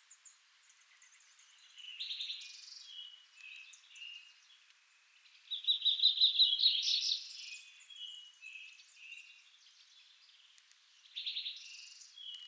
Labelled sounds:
Audubon's Warbler (Setophaga auduboni)
- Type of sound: song